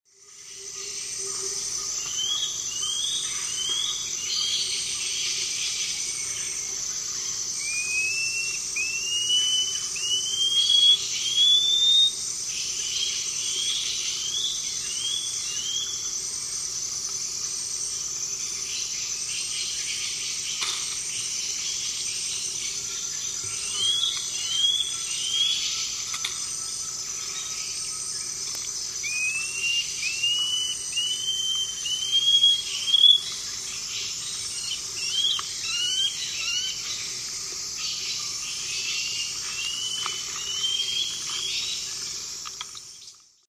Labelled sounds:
Common Scale-backed Antbird (Willisornis poecilinotus)
- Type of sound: duet
- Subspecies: lepidonota
- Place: Sucumbíos: 'Sacha Lodge', n bank Río Napo, Ecuador
- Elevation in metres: 220
- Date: 1995-02-15 08:20